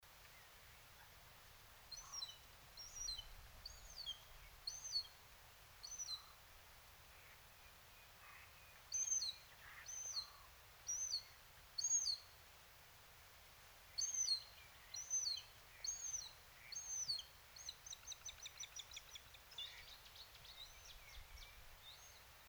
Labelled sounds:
Western Marsh Harrier (Circus aeruginosus)
- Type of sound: call
- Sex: female, male
- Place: laguna del rincón, córdoba, andalucía, Spain
- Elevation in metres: 340
- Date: 2018-04-08